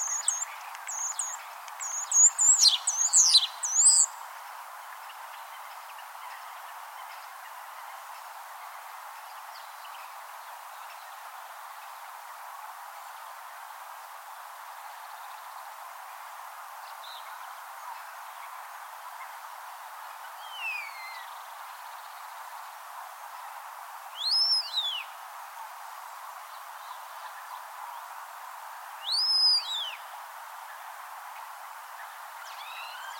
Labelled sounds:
Common Starling (Sturnus vulgaris)
- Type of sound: song